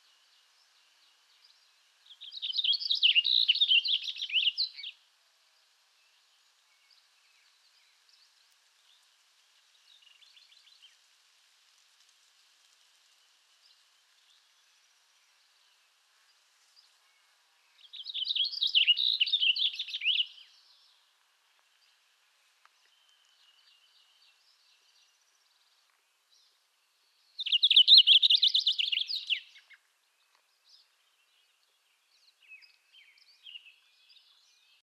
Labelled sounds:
Cassin's Finch (Haemorhous cassinii)